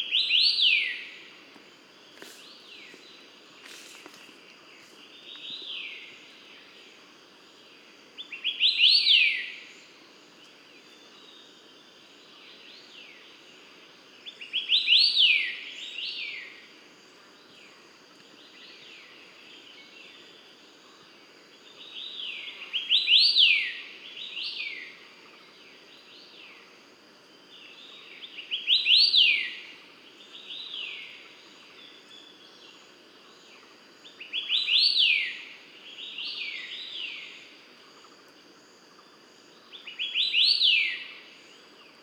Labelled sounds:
White-eared Sibia (Heterophasia auricularis)
- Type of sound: song